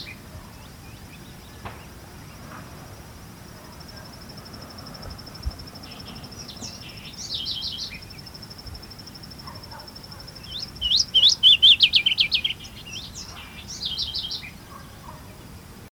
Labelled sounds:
Black-lored Yellowthroat (Geothlypis auricularis)
- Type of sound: song